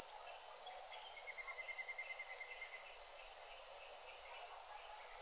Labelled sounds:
Eurasian Whimbrel (Numenius phaeopus)
- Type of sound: nocturnal flight call
- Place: Gmina Jeziorzany (near Blizocin), Lubartów County, Lublin Voivodeship, Poland
- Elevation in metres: 130
- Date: 2022-04-22 21:10